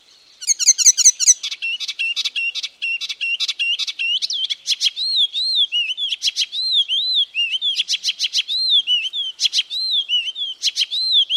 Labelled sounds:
Icterine Warbler (Hippolais icterina)
- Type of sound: song
- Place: Södra lunden, Ottenby, Öland, Sweden
- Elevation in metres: 10
- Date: 2017-05-25 05:00
- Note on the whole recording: *(manually measured)